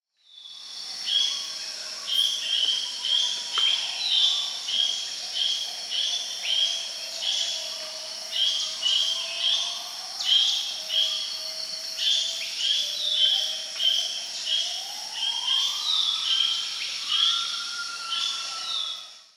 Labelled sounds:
Buff-vented Bulbul (Iole crypta)
- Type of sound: call
- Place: Ulu Muda, Kedah (nr Earth Lodge), Malaysia
- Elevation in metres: 120
- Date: 2018-03-22 07:30